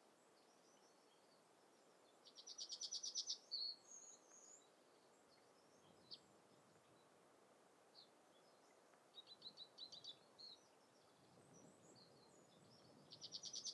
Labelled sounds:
Yellowhammer (Emberiza citrinella)
- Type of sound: song